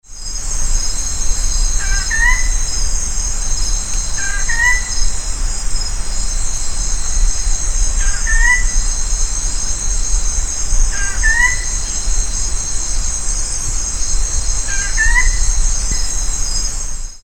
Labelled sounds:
Ruddy Foliage-gleaner (Clibanornis rubiginosus)
- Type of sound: song
- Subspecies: watkinsi
- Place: near Santa Rosa, Madre de Dios, Peru
- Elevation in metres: 350
- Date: 2008-03-23 16:00